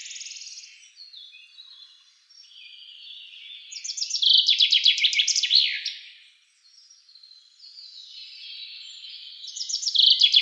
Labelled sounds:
Common Chaffinch (Fringilla coelebs)
- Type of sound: song